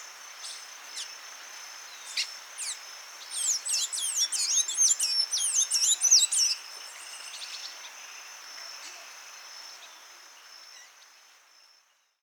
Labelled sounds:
Blue-grey Tanager (Thraupis episcopus)
- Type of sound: song